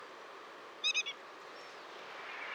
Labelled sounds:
Bar-tailed Godwit (Limosa lapponica)
- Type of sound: flight call
- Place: Île-de-Sein, Finistère, Bretagne, France
- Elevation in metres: 0
- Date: 2020-09-02 08:00